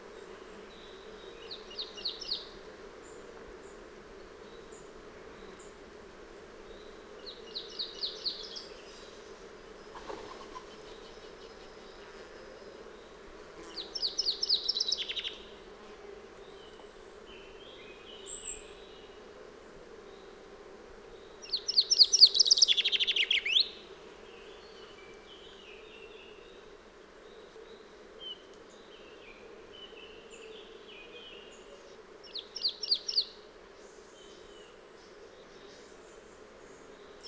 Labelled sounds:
Common Chaffinch (Fringilla coelebs)
- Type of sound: subsong
- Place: Sainte-Colombe en Auxois, Côte-d'Or, Bourgogne-Franche-Comté, France
- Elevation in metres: 480
- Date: 2018-07-15 10:14